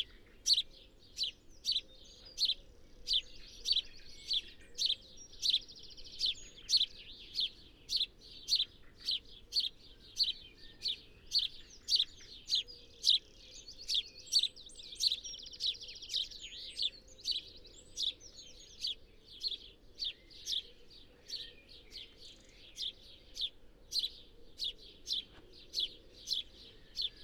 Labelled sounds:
House Sparrow (Passer domesticus)
- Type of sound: song